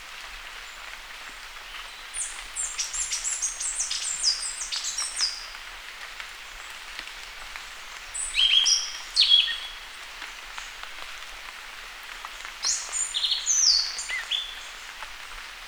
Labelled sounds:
Pale-eyed Thrush (Turdus leucops)
- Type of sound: song